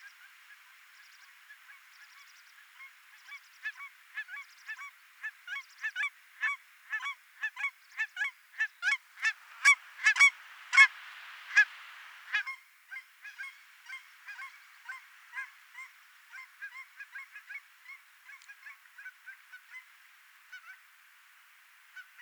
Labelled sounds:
Cackling Goose (Branta hutchinsii)
- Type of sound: call
- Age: adult
- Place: Ice Cut, North Slope, Alaska, United States
- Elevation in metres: 340
- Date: 2020-06-10 08:30